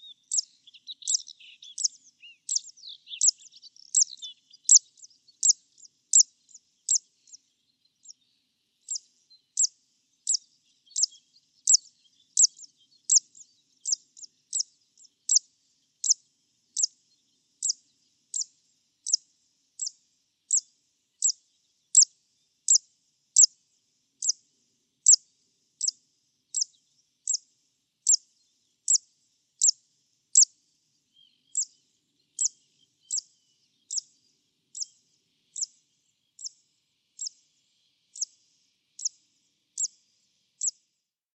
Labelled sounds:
Zitting Cisticola (Cisticola juncidis)
- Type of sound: song